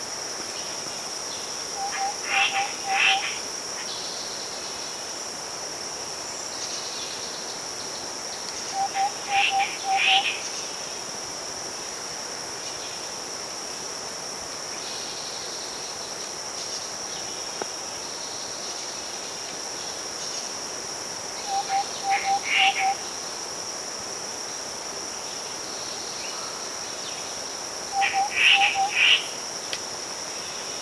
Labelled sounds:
Fluffy-backed Tit-Babbler (Macronus ptilosus)
- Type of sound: call, song
- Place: Ranau District (near Kundasang), Bahagian Pantai Barat, Sabah, Malaysia
- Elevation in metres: 600
- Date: 1982-11-27 16:30
- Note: Small flock in dense undergrowth in forest above the hotsprings. Same birds as XC661985,XC661986